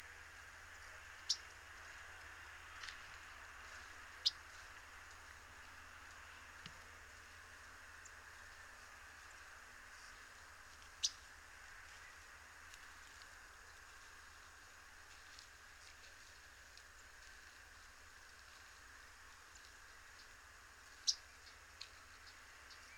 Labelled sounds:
Audubon's Warbler (Setophaga auduboni)
- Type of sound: call
- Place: Topolobampo, Ahome, Sinaloa, Mexico
- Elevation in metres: 0
- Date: 2020-01-13 07:30